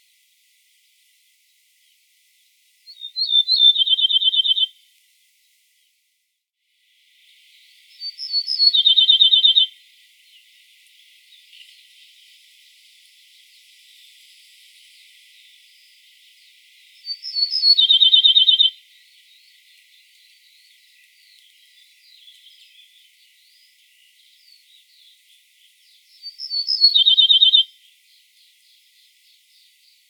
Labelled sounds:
Ortolan Bunting (Emberiza hortulana)
- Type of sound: song